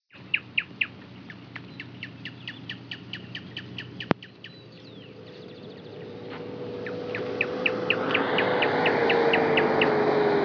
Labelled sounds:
Elegant Crescentchest (Melanopareia elegans)
- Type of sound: call
- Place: San Pablo Province, Cajamarca, Peru
- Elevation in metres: 2000
- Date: 2014-05-15 10:00